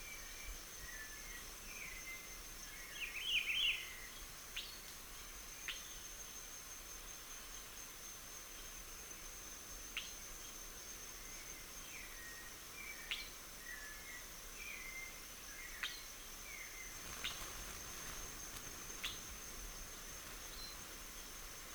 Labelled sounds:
Black-fronted Piping Guan (Pipile jacutinga)
- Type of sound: call